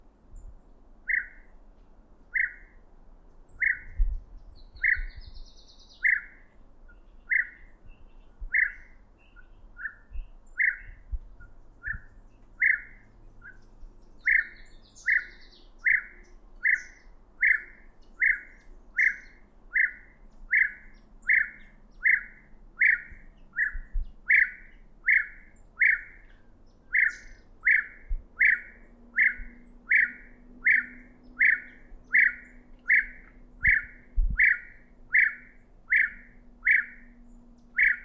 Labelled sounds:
Tawny-breasted Tinamou (Nothocercus julius)
- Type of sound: song
- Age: adult
- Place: Bosque Protegido Huashapamba, Loja, Ecuador
- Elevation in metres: 2900
- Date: 2021-08-13 08:00
- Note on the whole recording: I approached the adult bird that was singing from a fixed spot in the understory of dense bamboo-dominated forest